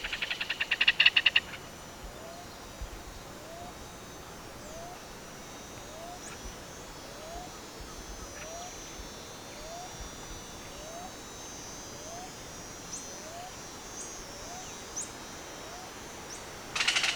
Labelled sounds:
Ringed Kingfisher (Megaceryle torquata)
- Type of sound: call